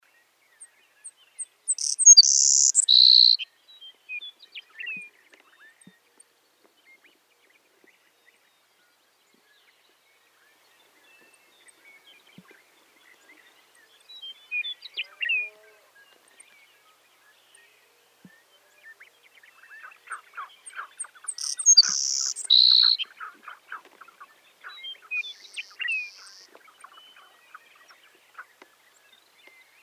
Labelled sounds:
Savannah Sparrow (Passerculus sandwichensis)
- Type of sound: song
- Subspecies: nevadensis
- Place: Old Post No. 43 (near Fir Mountain), Division No. 3, Saskatchewan, Canada
- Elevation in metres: 850
- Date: 2014-06-08 06:06